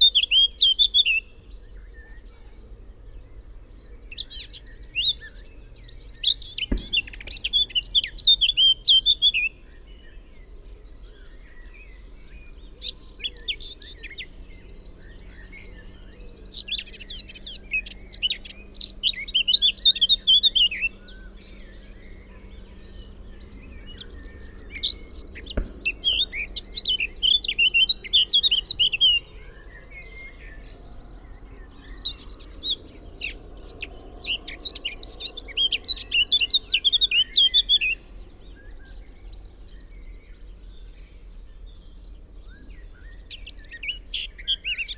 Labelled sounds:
Eurasian Blackcap (Sylvia atricapilla)
- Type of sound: song